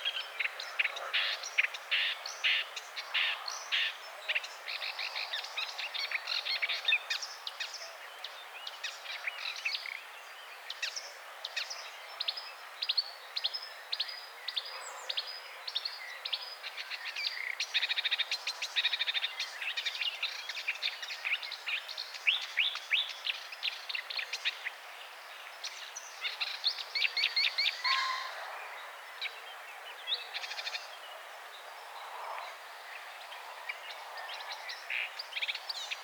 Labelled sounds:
Marsh Warbler (Acrocephalus palustris)
- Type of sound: song